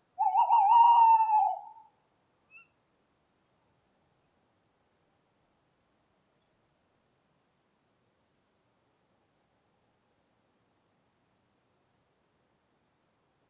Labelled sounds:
Tawny Owl (Strix aluco)